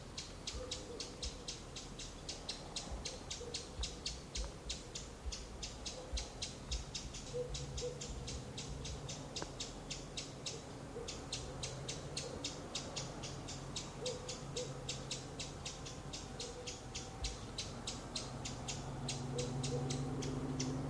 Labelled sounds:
Ovenbird (Seiurus aurocapilla)
- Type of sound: call
- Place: Departamento de Ocotepeque, Honduras
- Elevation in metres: 1600
- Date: 2018-10-04 09:00